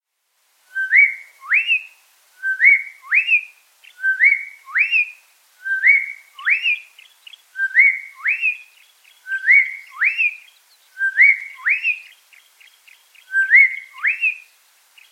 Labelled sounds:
Southern Boubou (Laniarius ferrugineus)
- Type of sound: duet
- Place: Ndlambe Local Municipality (near Boesmansriviermond), Western District, Eastern Cape, South Africa
- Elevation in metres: 10
- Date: 2021-07-16 09:58
- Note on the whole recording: Pair calling from within a thicket in scrub above a wooded valley